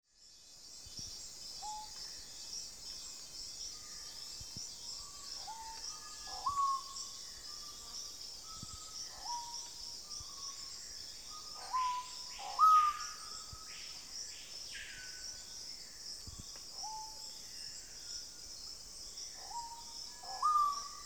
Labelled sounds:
Screaming Piha (Lipaugus vociferans)
- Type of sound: lekking
- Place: Amazon Manu Lodge, Madre de Dios, Peru
- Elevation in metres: 260
- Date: 2011-10-11 8:05
- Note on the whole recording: About 6 m. up in terra firme